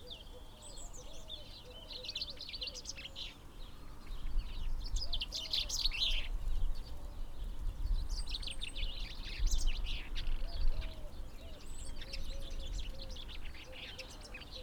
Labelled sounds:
Common Chaffinch (Fringilla coelebs)